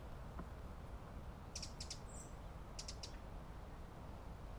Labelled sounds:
Eurasian Wren (Troglodytes troglodytes)
- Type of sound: call
- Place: Tempelhofer Feld, Berlin, Germany
- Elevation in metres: 50
- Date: 2022-09-04 09:00